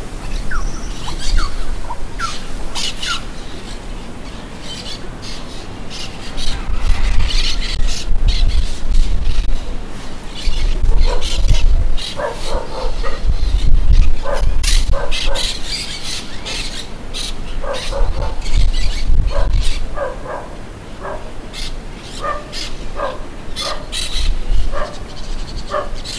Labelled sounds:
Brown-throated Parakeet (Eupsittula pertinax)
- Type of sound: song